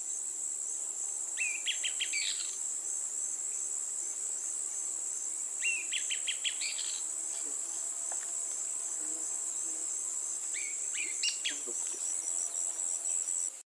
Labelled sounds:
Lesser Wagtail-Tyrant (Stigmatura napensis)